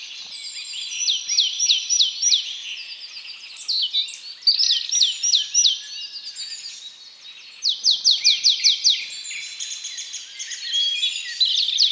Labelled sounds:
Marsh Tit (Poecile palustris)
- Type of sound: song
- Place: Hagenheim Wald N, Bavaria (near Hofstetten), Landsberg/L. Oberbayern, Bayern, Germany
- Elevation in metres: 700
- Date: 2021-04-18 06:09